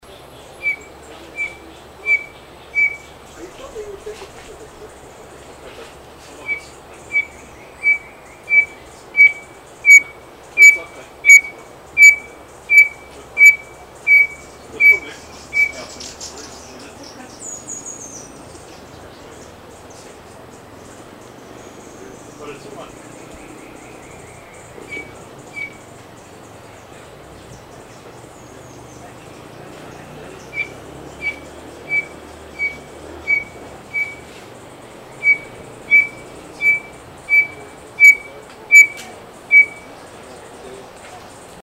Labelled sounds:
Stripe-breasted Wren (Cantorchilus thoracicus)
- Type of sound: call
- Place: La Tirimbina Lodge, Costa Rica
- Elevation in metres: 100
- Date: 2012-07-11
- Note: A pair in the orchard behind the lodge